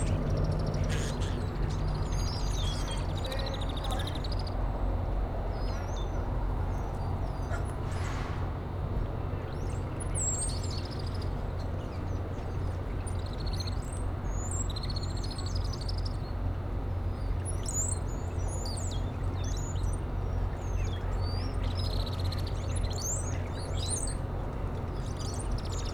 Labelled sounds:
Brown-headed Cowbird (Molothrus ater)